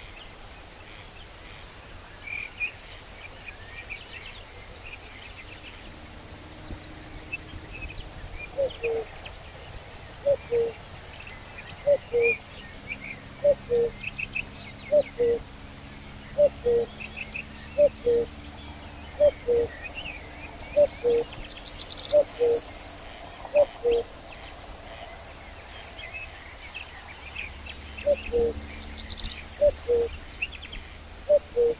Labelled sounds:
Common Cuckoo (Cuculus canorus)